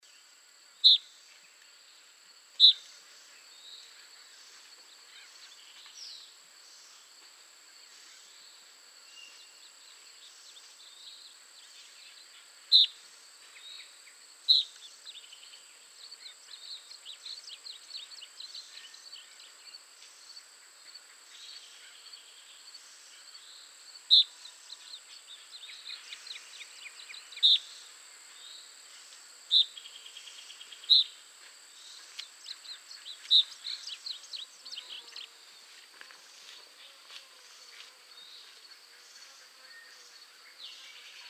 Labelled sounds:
Canyon Wren (Catherpes mexicanus)
- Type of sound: call
- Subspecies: meliphonus
- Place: Road to Santa Rosa at km 243 on Hwy 16, Sonora, Mexico
- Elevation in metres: 900
- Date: 2013-08-17 06:55